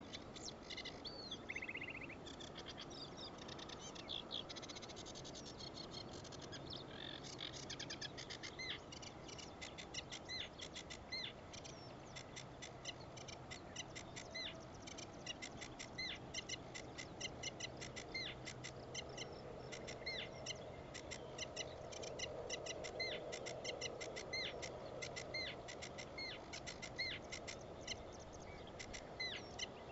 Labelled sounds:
Sedge Warbler (Acrocephalus schoenobaenus)
- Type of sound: song
- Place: Cheboksarskiy rayon, Chuvashia, Russian Federation
- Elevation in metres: 80
- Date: 2013-05-22 06:00